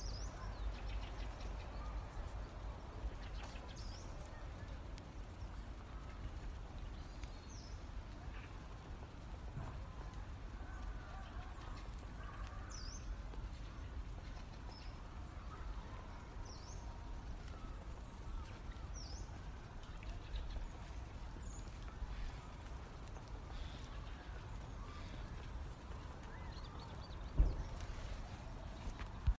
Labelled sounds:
Yellow-browed Warbler (Phylloscopus inornatus)
- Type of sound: call